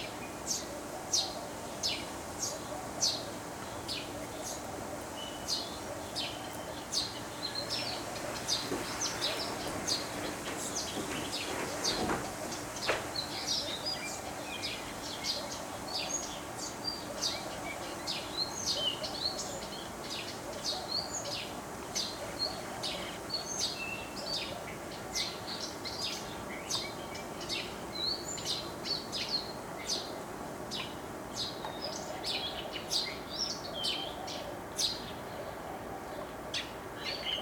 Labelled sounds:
Eurasian Tree Sparrow (Passer montanus)